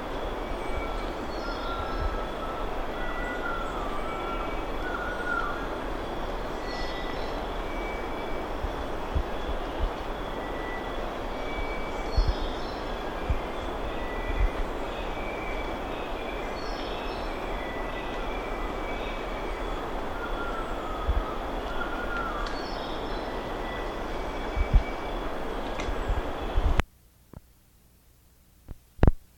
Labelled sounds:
Chestnut-breasted Wren (Cyphorhinus thoracicus)
- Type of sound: song